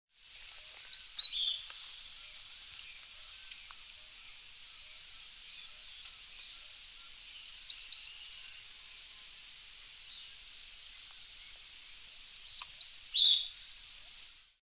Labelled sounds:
Tropical Gnatcatcher (Polioptila plumbea)
- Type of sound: song
- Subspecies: innotata
- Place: Villa Lola area, Bolivar, Venezuela
- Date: 2003-08-08 08:15
- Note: ID certainty 90%. (Archiv. tape 177 side B track 4 seq. A)